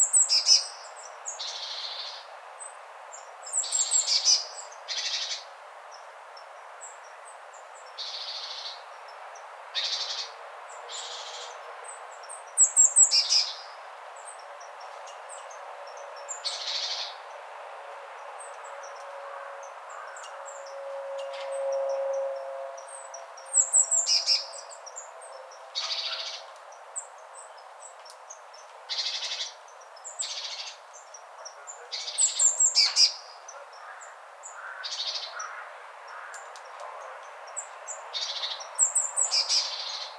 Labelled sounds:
Eurasian Blue Tit (Cyanistes caeruleus)
- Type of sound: call